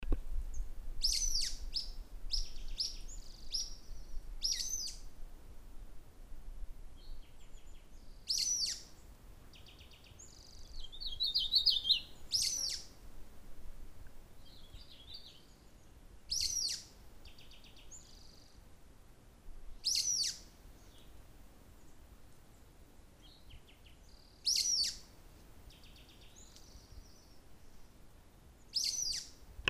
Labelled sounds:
Sulphur-bellied Flycatcher (Myiodynastes luteiventris)
- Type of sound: call
- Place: Miller Canyon, Cochise County, Arizona, United States
- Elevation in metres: 1800
- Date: 2016-07-19 12:00